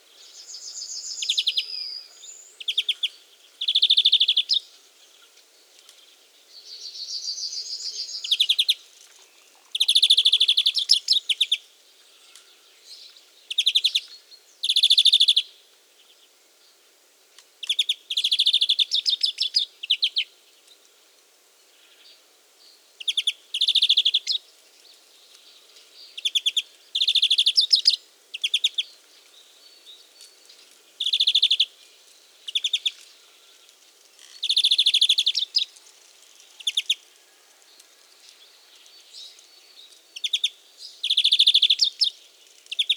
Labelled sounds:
European Greenfinch (Chloris chloris)